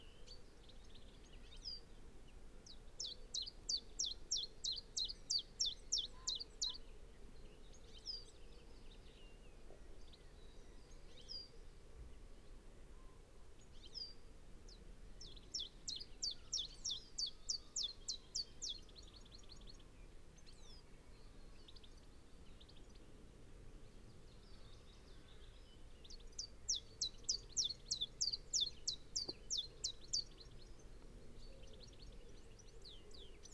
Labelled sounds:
Common Chiffchaff (Phylloscopus collybita)
- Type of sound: song
- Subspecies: collybita
- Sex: male
- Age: adult
- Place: Ryedale District (near West Lutton), North Yorkshire, England, United Kingdom
- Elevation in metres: 100
- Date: 2022-04-15 06:40
- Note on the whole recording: Chiffchaff song ... not edited ... background noise ... and introducing the very distant peacock ... s